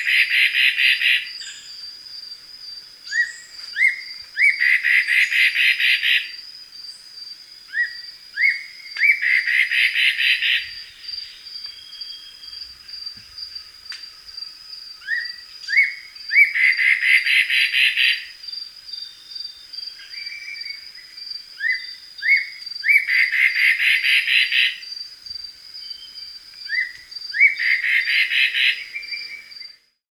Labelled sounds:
Pearly Antshrike (Megastictus margaritatus)